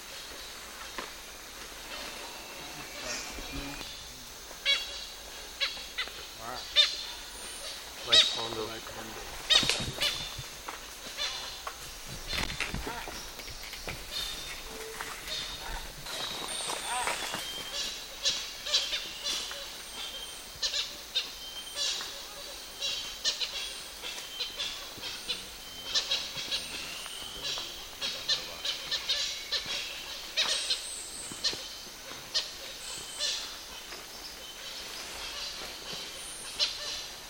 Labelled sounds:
Mindanao Hornbill (Penelopides affinis)
- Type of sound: call